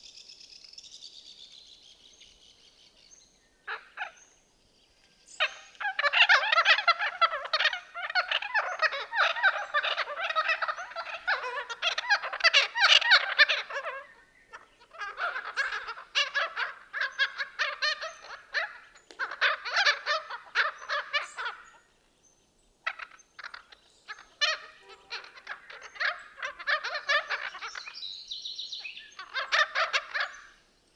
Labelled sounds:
Maroon-fronted Parrot (Rhynchopsitta terrisi)
- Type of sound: call